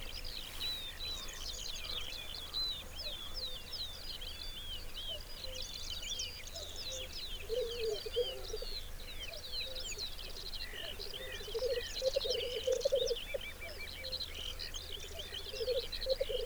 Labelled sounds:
Black Grouse (Lyrurus tetrix)
- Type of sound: song